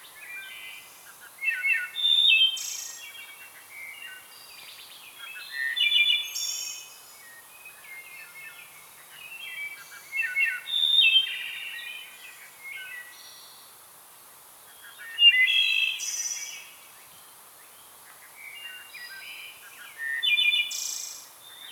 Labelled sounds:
Wood Thrush (Hylocichla mustelina)